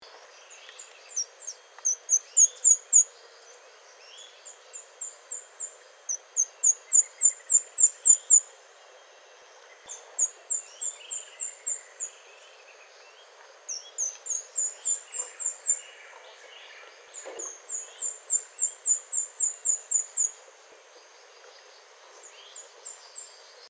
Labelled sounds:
Speckled Spinetail (Cranioleuca gutturata)
- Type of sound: song
- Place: Cristalino Jungle Lodge, MT, Brazil
- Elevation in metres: 250
- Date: 2009-08-30 11:00
- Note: song from one of a pair low in riverside trees